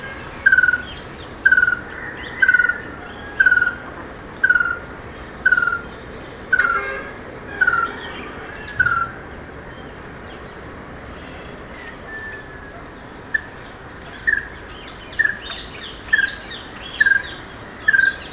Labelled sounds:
Yellow-fronted Tinkerbird (Pogoniulus chrysoconus)
- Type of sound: song